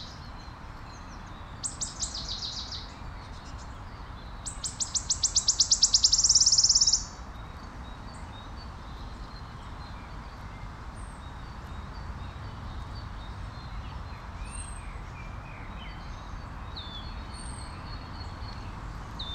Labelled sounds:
Wood Warbler (Phylloscopus sibilatrix)